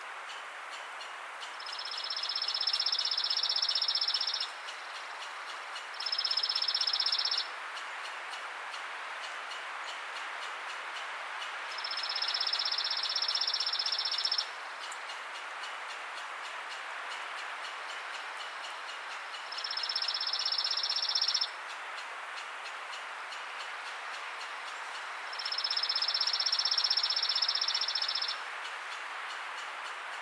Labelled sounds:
Chipping Sparrow (Spizella passerina)
- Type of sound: song
- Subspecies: arizonae
- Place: North Canyon, Kaibab Plateau, Coconino County, Arizona, United States
- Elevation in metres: 2700
- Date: 2014-06-14 08:30